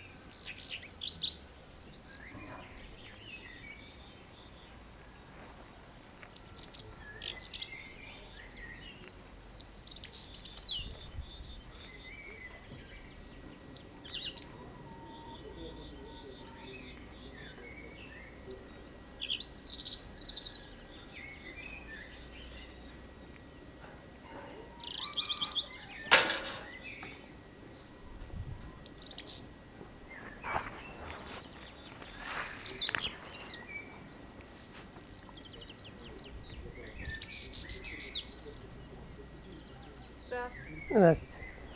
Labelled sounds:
Common Redstart (Phoenicurus phoenicurus)
- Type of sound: song